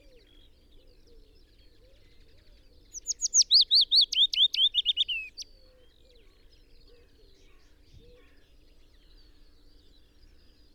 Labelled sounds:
Willow Warbler (Phylloscopus trochilus)
- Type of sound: song